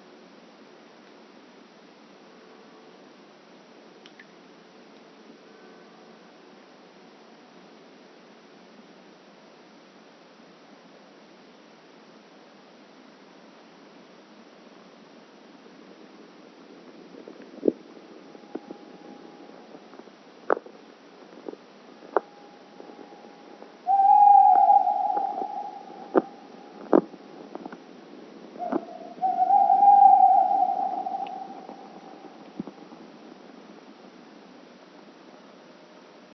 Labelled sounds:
Tawny Owl (Strix aluco)
- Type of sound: song